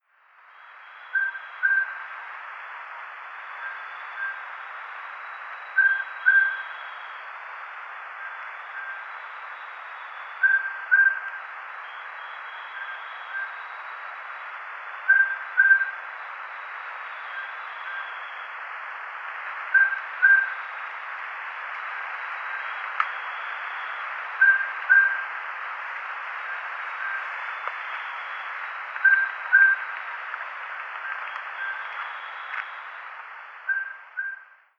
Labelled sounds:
Mountain Scops Owl (Otus spilocephalus)
- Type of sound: song
- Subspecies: latouchi
- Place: Doi Pha Hom Pok National Park (Doi Lang East), Thailand
- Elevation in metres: 1700
- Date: 2019-02-18 20:50